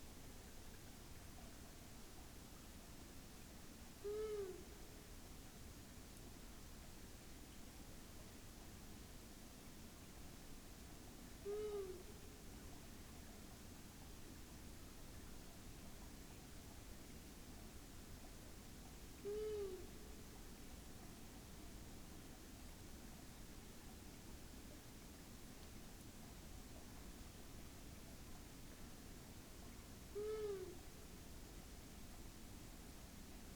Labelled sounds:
Long-eared Owl (Asio otus)